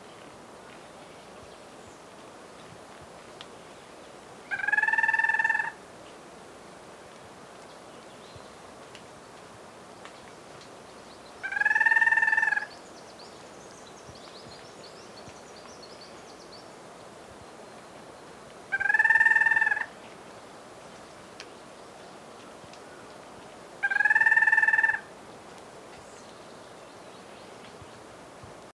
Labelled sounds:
Utcubamba Tapaculo (Scytalopus intermedius)
- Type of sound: call